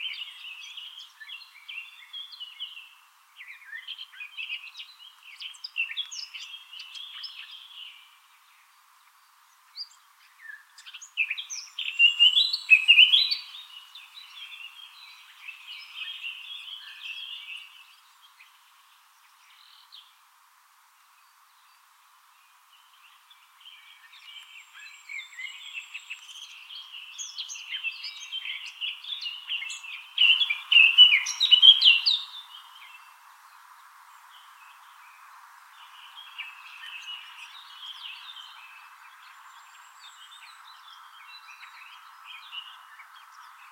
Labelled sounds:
Eurasian Blackcap (Sylvia atricapilla)
- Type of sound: song